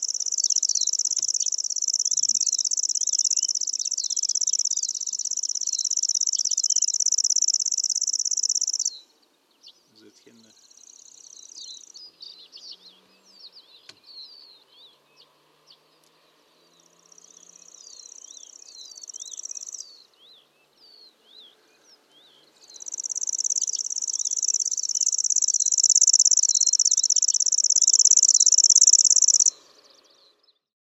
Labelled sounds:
Lanceolated Warbler (Locustella lanceolata)
- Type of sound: song